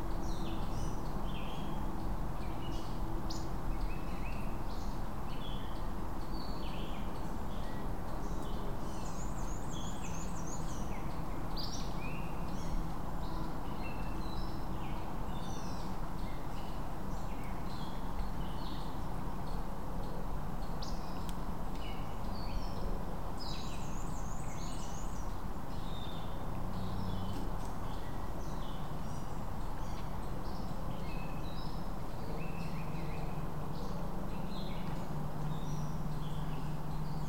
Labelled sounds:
Acadian Flycatcher (Empidonax virescens)